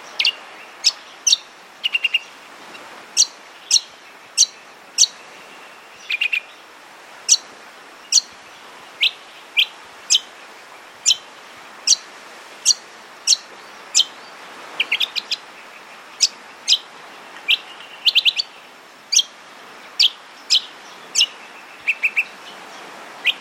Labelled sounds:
Brown Honeyeater (Lichmera indistincta)